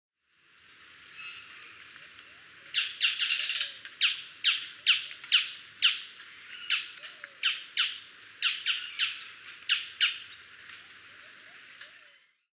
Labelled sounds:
Coraya Wren (Pheugopedius coraya)
- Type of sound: call
- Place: Colakreek, Para, Suriname
- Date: 2014-03-21 16:00